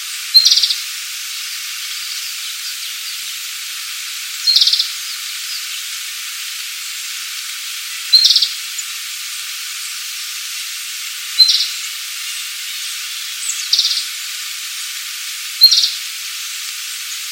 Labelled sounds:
Ultramarine Flycatcher (Ficedula superciliaris)
- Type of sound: song
- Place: Narkanda, Shimla, Himachal Pradesh, India
- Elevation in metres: 2700
- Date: 2014-06-28 09:00